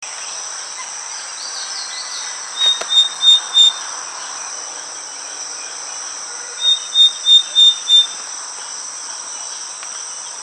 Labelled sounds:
Red-cheeked Wattle-eye (Platysteira blissetti)
- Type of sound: song
- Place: Atewa Range, Ghana
- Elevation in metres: 800
- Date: 2013-03-09